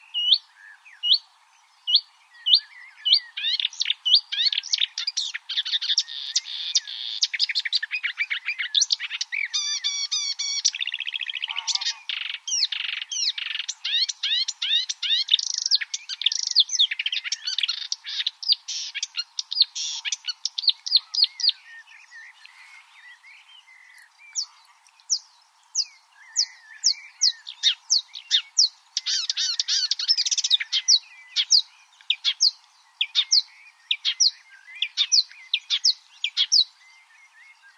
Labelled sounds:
Marsh Warbler (Acrocephalus palustris)
- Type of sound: song